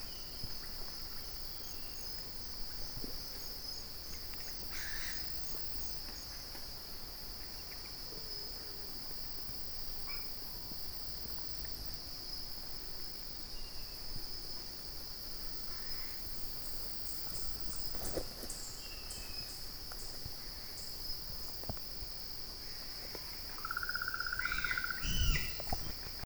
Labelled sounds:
Banggai Crow (Corvus unicolor)